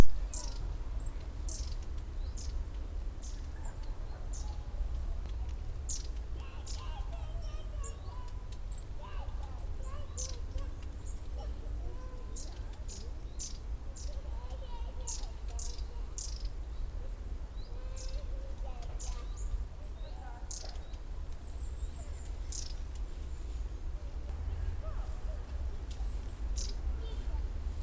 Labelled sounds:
Long-tailed Tit (Aegithalos caudatus)
- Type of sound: call
- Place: Verkių seniūnija (near Vilnius), Vilniaus miesto savivaldybė, Vilnius County, Lithuania
- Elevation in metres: 110
- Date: 2013-09-09 16:00
- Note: A group of 4-6 individuals. Some bits from the recording edited to shorten long spaces and very noisy parts. Recorded with DVR Olympus DN650